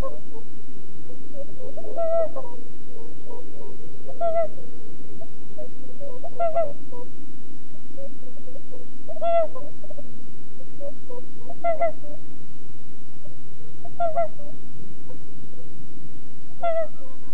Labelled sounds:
Whooper Swan (Cygnus cygnus)
- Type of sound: call